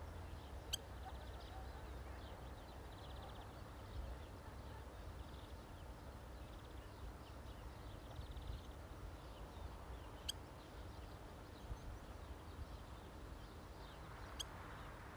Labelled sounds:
Spur-winged Lapwing (Vanellus spinosus)
- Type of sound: call
- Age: adult
- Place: Yeroskipou, Paphos, Cyprus
- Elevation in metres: 0
- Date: 2023-04-17 07:00
- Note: Series of calls from presumed migrant on headland